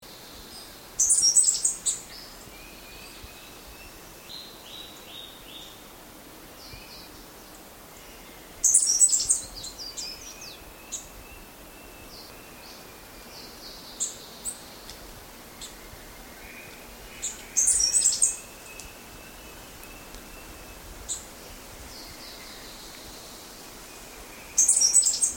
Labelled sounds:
Sooty Grassquit (Asemospiza fuliginosa)
- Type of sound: song
- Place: Parque Estadual Lago Azul, Campo Mourão, Paraná., Brazil
- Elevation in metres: 630
- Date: 2011-09-02 9:10